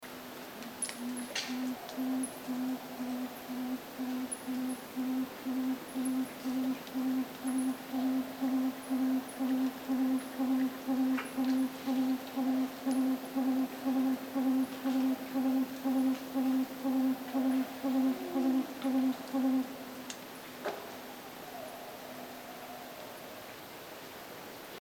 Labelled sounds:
Tawny Frogmouth (Podargus strigoides)
- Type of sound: call
- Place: Blue Mountains National Park, New South Wales, Australia
- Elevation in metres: 750
- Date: 2014-11-07 01:00
- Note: Recorded in wet sclerophyll forest in the Jamison Valley. This is an excerpt from a 15 hour long overnight recording, I was about 5km away at the time. Recording has been amplified significantly